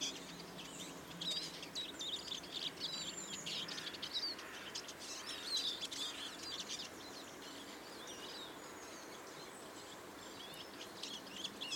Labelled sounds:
Eurasian Siskin (Spinus spinus)
- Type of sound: call, subsong
- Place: Raizeux, Yvelines, Île-de-France, France
- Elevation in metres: 130
- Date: 2020-01-15 10:00
- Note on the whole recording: Group feeding in a european spruce (Picea abies)